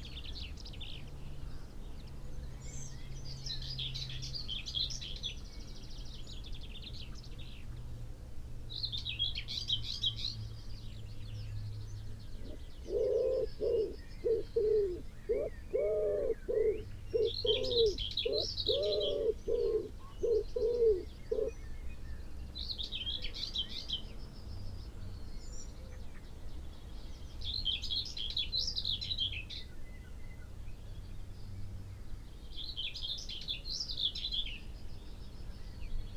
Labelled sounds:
Common Whitethroat (Curruca communis)
- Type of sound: song